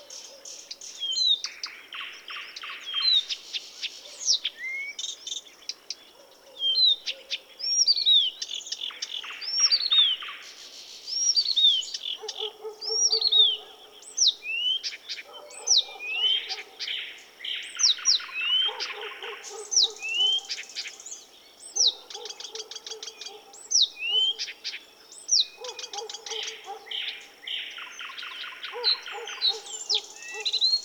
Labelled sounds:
Blyth's Reed Warbler (Acrocephalus dumetorum)